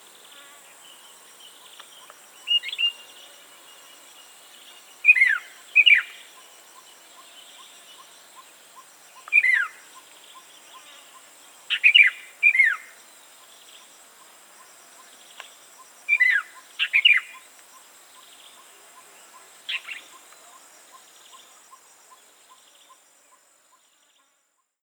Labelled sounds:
Sooty-headed Bulbul (Pycnonotus aurigaster)